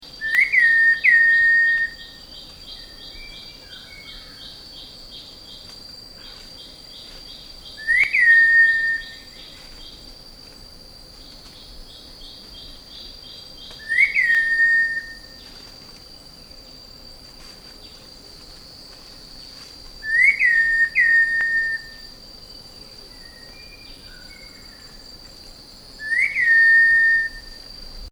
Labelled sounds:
Large Wren-Babbler (Turdinus macrodactylus)
- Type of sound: song
- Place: Ban Bang Thieo, Khao Nor Chuchi, Krabi, Thailand
- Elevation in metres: 80
- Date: 2002-04-11
- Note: Bird foraging in spiny palm in gully along Trail U